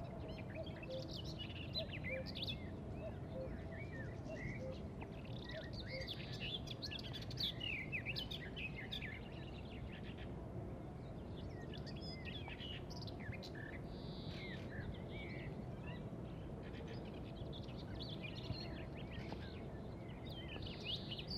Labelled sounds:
Garden Warbler (Sylvia borin)
- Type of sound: song